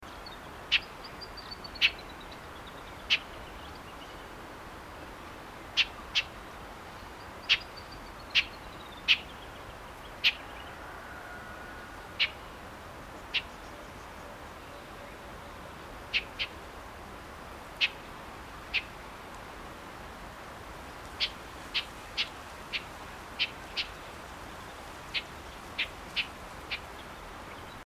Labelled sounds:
Lesser Swamp Warbler (Acrocephalus gracilirostris)
- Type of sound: call
- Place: Mwekera Dam, Copperbelt Province, Zambia
- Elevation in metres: 1200
- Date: 2023-09-10